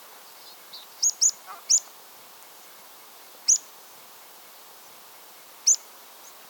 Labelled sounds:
Water Pipit (Anthus spinoletta)
- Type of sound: flight call
- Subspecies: blakistoni
- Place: 大宁水库及其东部永定河废弃河道, Beijing, China
- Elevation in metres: 60
- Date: 2022-10-30 09:26
- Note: bird in flight